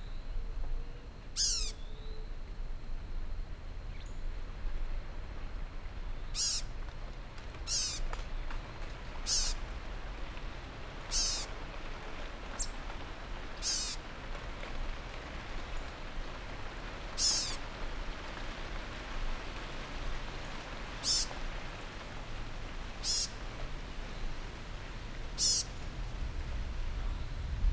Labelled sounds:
Red-legged Honeycreeper (Cyanerpes cyaneus)